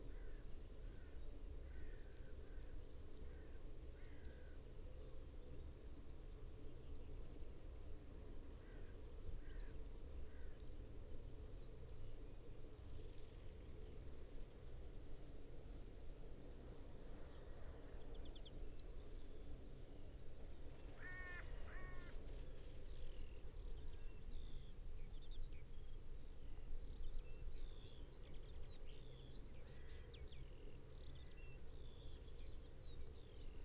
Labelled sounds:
Corn Bunting (Emberiza calandra)
- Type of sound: call
- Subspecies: calandra
- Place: Ryedale District (near West Lutton), North Yorkshire, England, United Kingdom
- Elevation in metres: 120
- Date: 2022-07-10 05:23